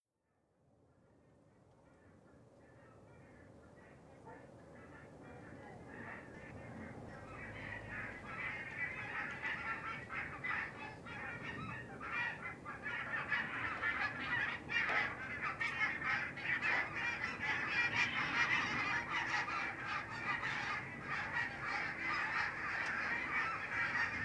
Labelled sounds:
Barnacle Goose (Branta leucopsis)
- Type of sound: flight call
- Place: Arnhem, Arnhem, Gelderland, Netherlands
- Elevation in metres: 10
- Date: 2018-09-06 07:07
- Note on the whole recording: a few dozen barnacles already arrived in The Netherlands? That's early!